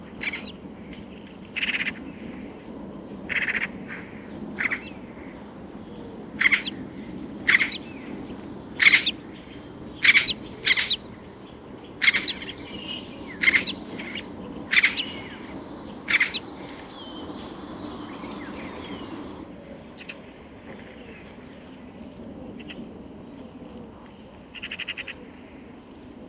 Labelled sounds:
Eurasian Magpie (Pica pica)
- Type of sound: alarm call, call, song
- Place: Gometz-le-Châtel, Essonne, Île-de-France, France
- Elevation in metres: 160
- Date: 2017-09-10 07:30